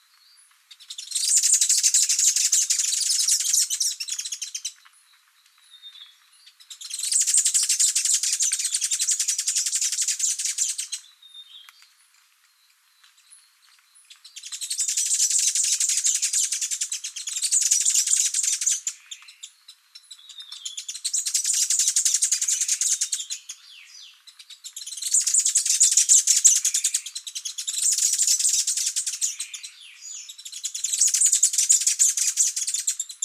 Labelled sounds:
Piura Hemispingus (Sphenopsis piurae)
- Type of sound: song
- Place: Reserva Bosque Hanne, Utuana, Loja, Ecuador
- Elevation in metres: 1400
- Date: 2015-01-16 09:30